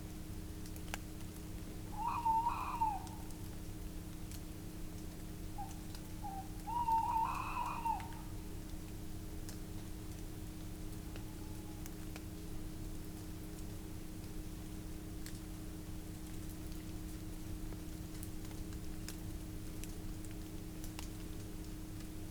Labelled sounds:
Tawny Owl (Strix aluco)
- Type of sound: call
- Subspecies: aluco
- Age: adult
- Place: Ryedale District, (near Helperthorpe), North Yorkshire, England, United Kingdom
- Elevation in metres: 90
- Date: 2020-11-29 01:56
- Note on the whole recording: Tawny owl call ... dpa 4060s clipped to bag to Zoom F6 in crook of tree ... background noise from ... active farm ... rain ... rain drops ... etc